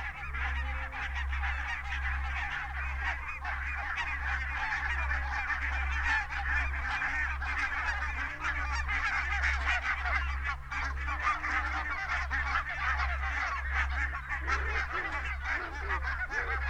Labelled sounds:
Barnacle Goose (Branta leucopsis)